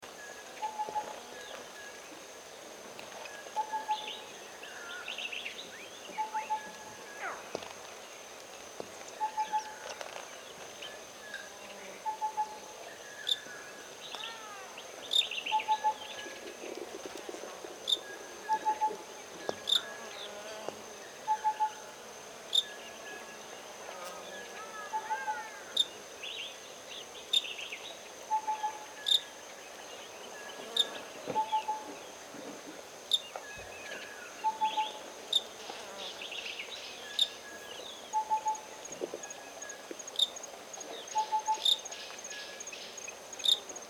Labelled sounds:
Southern Boubou (Laniarius ferrugineus)
- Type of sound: call
- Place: Kurisa Moya, Tzaneen, Limpopo, South Africa
- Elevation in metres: 1500
- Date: 2019-01-15 07:00